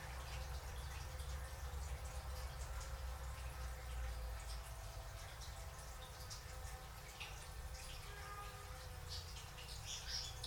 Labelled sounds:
Eurasian Crag Martin (Ptyonoprogne rupestris)